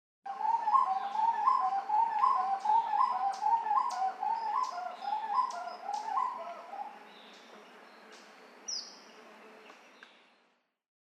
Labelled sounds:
Marbled Wood Quail (Odontophorus gujanensis)
- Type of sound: song
- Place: Parauapebas, Parauapebas, Pará, Brazil
- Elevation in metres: 700
- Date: 2015-07-17 19:30